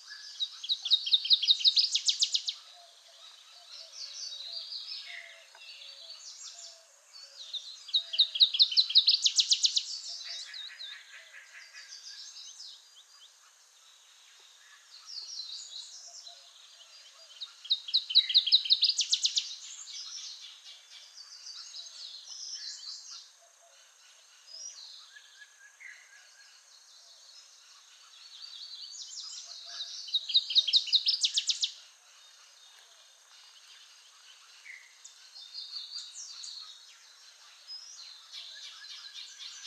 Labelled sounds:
Northern Waterthrush (Parkesia noveboracensis)